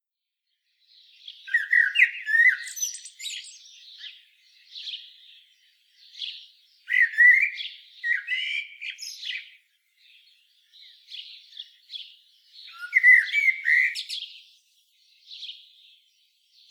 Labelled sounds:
Common Blackbird (Turdus merula)
- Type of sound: song
- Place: Neuve-Église, Bas-Rhin, Grand Est, France
- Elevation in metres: 300
- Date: 2016-05-05 05:31